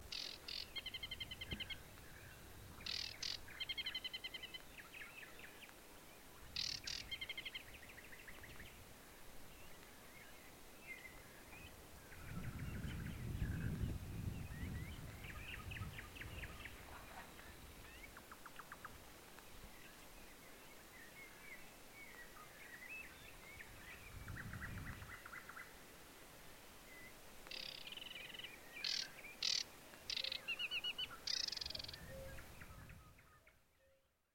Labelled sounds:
Aquatic Warbler (Acrocephalus paludicola)
- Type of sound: song
- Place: Zajky, Poland
- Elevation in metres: 100
- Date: 2019-05-05 20:30